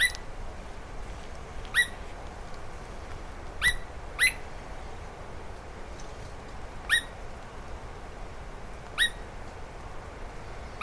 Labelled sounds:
Blackish Tapaculo (Scytalopus latrans)
- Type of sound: call